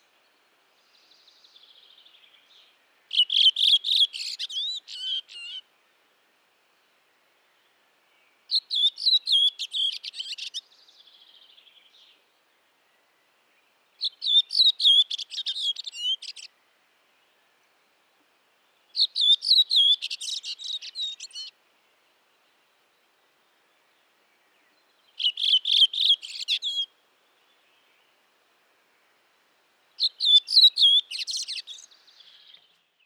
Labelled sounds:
Redwing (Turdus iliacus)
- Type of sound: song